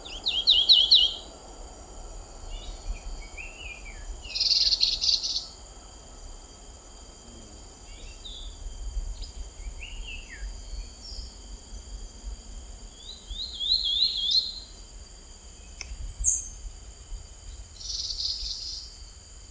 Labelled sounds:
Great Iora (Aegithina lafresnayei)
- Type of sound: call, song
- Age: adult, uncertain
- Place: Mersing District (near Kahang), Johor, Malaysia
- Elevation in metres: 60
- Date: 2020-06-05 11:07